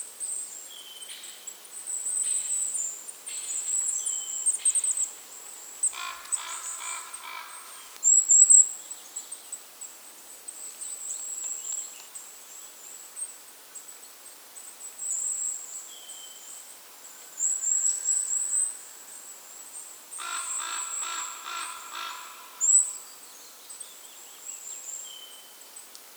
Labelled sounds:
Goldcrest (Regulus regulus)